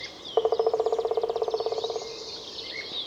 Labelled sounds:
Black Woodpecker (Dryocopus martius)
- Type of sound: drumming
- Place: Fontainebleau, Seine-et-Marne, Île-de-France, France
- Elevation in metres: 130
- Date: 2020-05-18 06:00